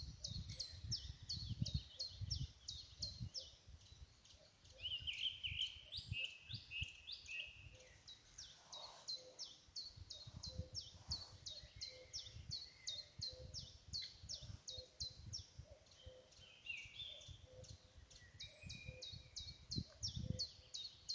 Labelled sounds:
Common Chiffchaff (Phylloscopus collybita)
- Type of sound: song